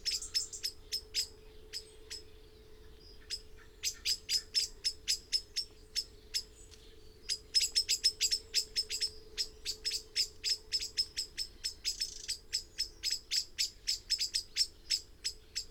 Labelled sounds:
Common Blackbird (Turdus merula)